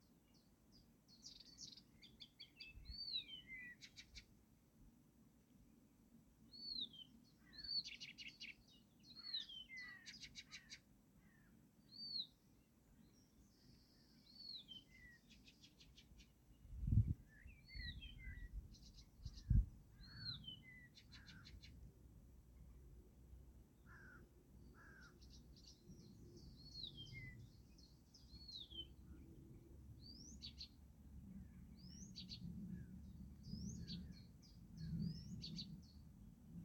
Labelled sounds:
Blyth's Reed Warbler (Acrocephalus dumetorum)
- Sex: male
- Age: adult
- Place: Arrondissement Mechelen (near Lier), Antwerp, Flanders, Belgium
- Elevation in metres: 10
- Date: 2022-06-26 20:00